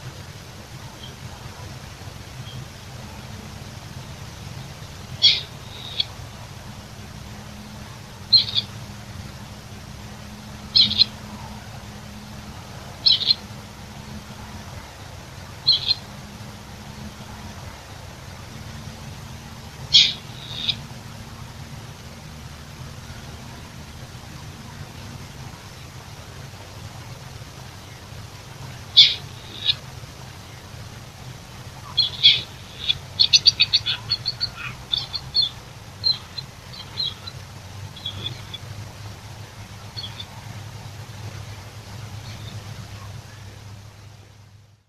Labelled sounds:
Grey Partridge (Perdix perdix)